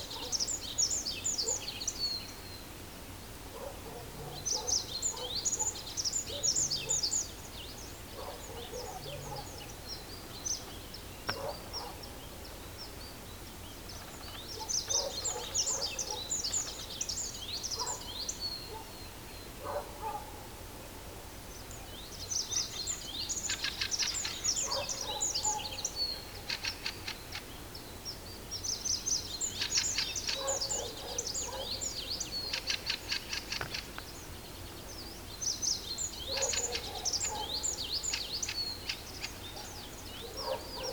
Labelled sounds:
Olive-backed Pipit (Anthus hodgsoni)
- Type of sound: song